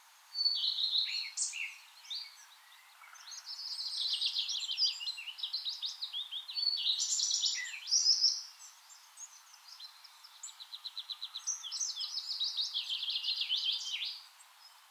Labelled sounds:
Common Redstart (Phoenicurus phoenicurus)